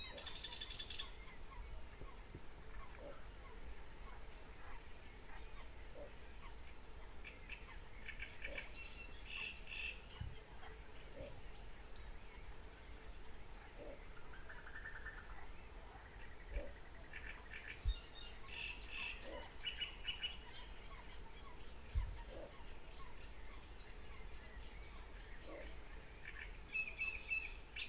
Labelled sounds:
Little Bittern (Ixobrychus minutus)
- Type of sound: song